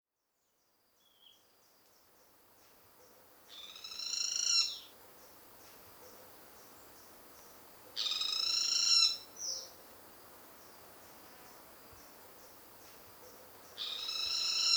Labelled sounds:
Boat-billed Flycatcher (Megarynchus pitangua)
- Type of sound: call
- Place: Volcán, Bugaba, Provincia de Chiriquí, Panama
- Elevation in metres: 1400
- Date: 2023-12-08 09:43